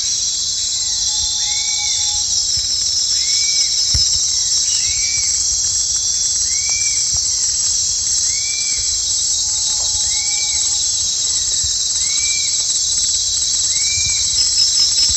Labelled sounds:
Purplish Jacamar (Galbula chalcothorax)
- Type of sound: call